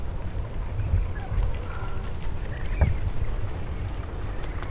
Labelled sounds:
Magnificent Frigatebird (Fregata magnificens)
- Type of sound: flight call
- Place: Ilha do Pontal, Piratininga, Niterói, Brazil
- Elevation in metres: 0
- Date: 2020-07-17 10:00